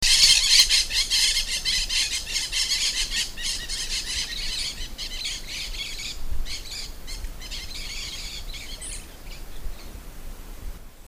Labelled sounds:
Maroon-bellied Parakeet (Pyrrhura frontalis)
- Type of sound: flight call
- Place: RPPN Prima Luna, Nova Trento, Santa Catarina, Brazil
- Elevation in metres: 800
- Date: 2010-02-11